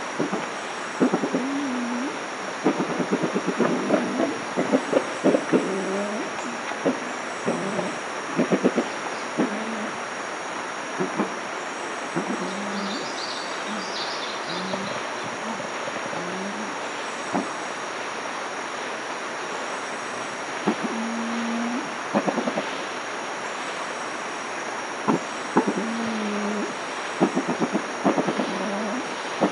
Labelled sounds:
Great Curassow (Crax rubra)